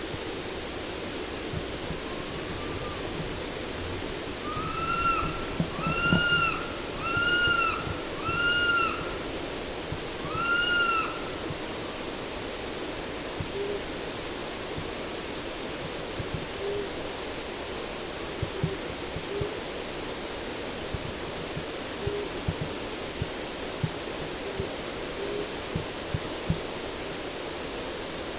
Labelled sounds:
Northern Saw-whet Owl (Aegolius acadicus)
- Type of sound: call, song
- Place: Road 25S17, Greenhorn Mountains, Kern County, California, United States
- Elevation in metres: 2000
- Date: 2018-06-16 00:35